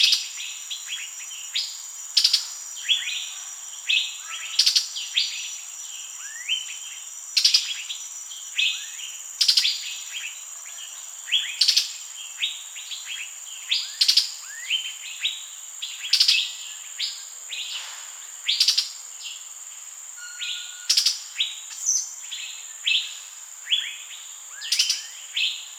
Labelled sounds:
Spectacled Spiderhunter (Arachnothera flavigaster)
- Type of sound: call
- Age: adult
- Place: Panti Bird Sanctuary, Johor, Malaysia
- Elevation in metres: 10
- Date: 2023-12-10 12:08
- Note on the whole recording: The high-pitched squeaking sound (similar to a squirrel) at the 22 & 60 sec and was made by the spiderhunter when its wings were opened in perhaps a threatening display